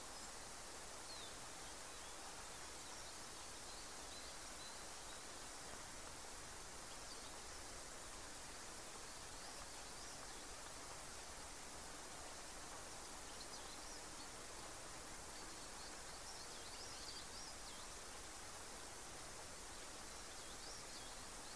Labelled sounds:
Coal Tit (Periparus ater)